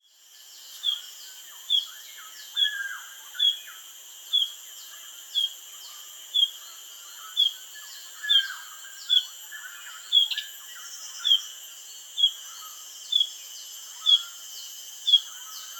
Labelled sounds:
Yellow-rumped Flycatcher (Ficedula zanthopygia)
- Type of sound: call
- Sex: female
- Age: adult
- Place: Singapore Kranji Marshes, Singapore
- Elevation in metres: 0
- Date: 2024-02-25 10:00